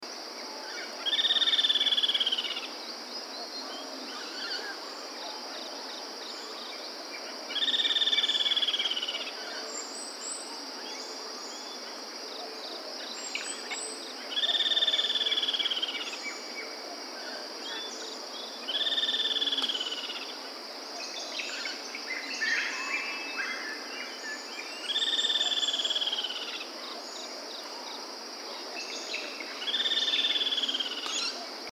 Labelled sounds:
Cinnamon-banded Kingfisher (Todiramphus australasia)
- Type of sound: song
- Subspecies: australasia
- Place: Sumba: forest patch in eastern Sumba, Indonesia
- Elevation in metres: 480
- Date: 2012-08-13 07:45
- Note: Same bird as XC121812